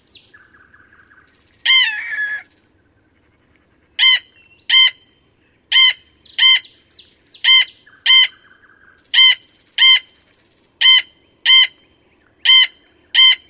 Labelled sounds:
Corn Crake (Crex crex)